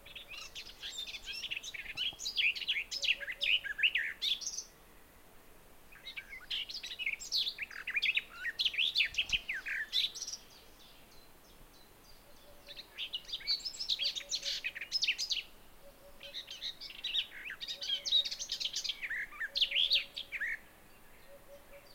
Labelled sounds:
Garden Warbler (Sylvia borin)
- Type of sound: song
- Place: Medno, Brescki rajon, Brest Region, Belarus
- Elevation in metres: 160
- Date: 2021-06-01 10:13